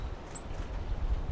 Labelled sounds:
Coal Tit (Periparus ater)
- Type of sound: call
- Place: Gimillan, Cogne, Valle d'Aosta, Italy
- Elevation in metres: 1787
- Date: 2024-04-05 09:46